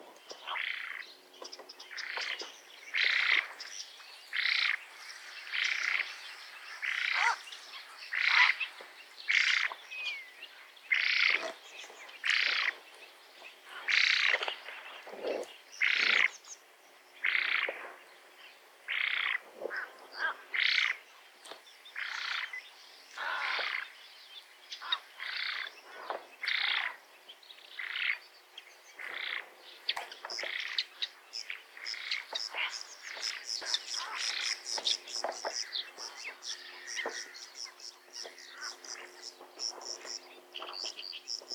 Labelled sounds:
Eurasian Spoonbill (Platalea leucorodia)
- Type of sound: call
- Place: Vauvert, Gard, Occitanie, France
- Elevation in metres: 0
- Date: 2017-07-22 06:30